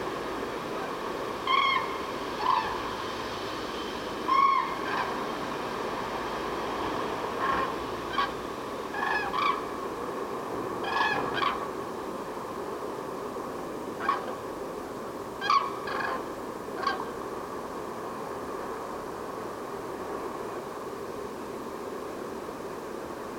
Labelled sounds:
Common Crane (Grus grus)
- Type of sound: nocturnal flight call
- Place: Premià de Mar, Spain
- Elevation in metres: 0
- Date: 2022-11-06 02:00